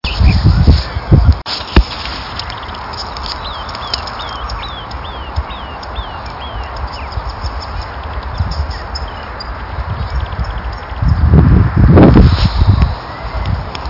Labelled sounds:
Marsh Warbler (Acrocephalus palustris)
- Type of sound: song
- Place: Partille Municipality, Västra Götalands län, Sweden
- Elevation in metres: 140
- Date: 2020-05-20 16:00